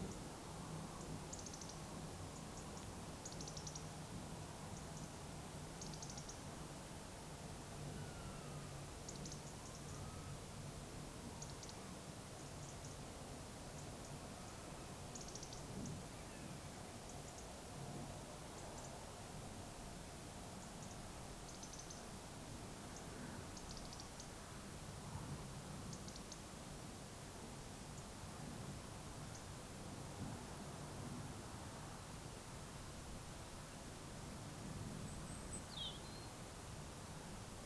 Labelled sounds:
European Robin (Erithacus rubecula)